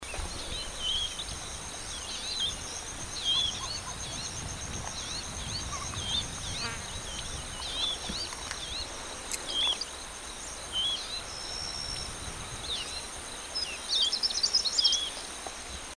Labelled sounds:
Madagascar Mannikin (Lepidopygia nana)
- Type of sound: call
- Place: Andasibe, Perinet, Toamasina, Madagascar
- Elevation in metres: 950
- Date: 2013-11-04 09:00